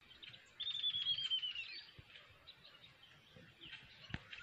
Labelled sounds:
Spectacled Weaver (Ploceus ocularis)
- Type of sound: song
- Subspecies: suahelicus
- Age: adult
- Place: Mandegee farm, oloitoktok, Kenya
- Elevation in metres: 1500
- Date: 2021-04-23 18:05
- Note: heard in thick bushes